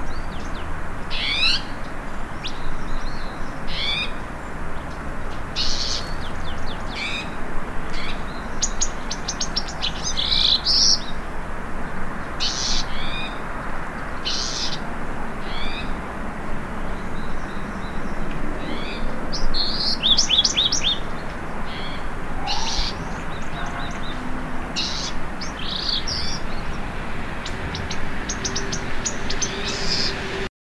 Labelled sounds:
Bewick's Wren (Thryomanes bewickii)